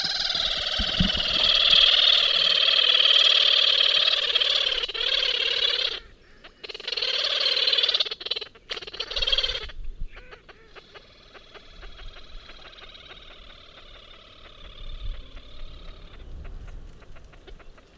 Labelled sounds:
Madagascar Grebe (Tachybaptus pelzelnii)
- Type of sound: call
- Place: Bealanana, Bealanana, Mahajanga, Madagascar
- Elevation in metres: 1200
- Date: 2017-11-12 09:00